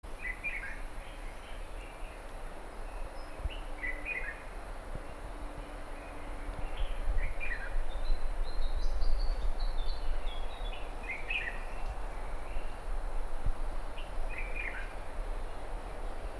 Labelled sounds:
Dark-capped Bulbul (Pycnonotus tricolor)
- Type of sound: song
- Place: Rivertrees Lodge, Arusha, Tanzania
- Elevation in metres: 1400
- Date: 2010-07-25 08:00